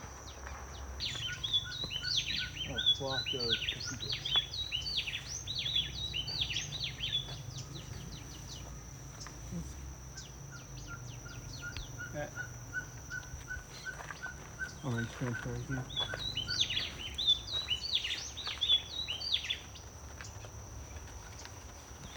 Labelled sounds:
Happy Wren (Pheugopedius felix)
- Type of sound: song
- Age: adult
- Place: Apanguito, San Pedro Pochutla, Oaxaca, Mexico
- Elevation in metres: 260
- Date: 2022-11-27 8:15
- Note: Natural vocalization from thick understory near road